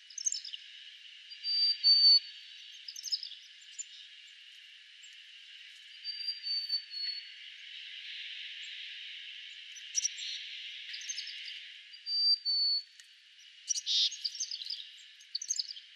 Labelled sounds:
Mountain Chickadee (Poecile gambeli)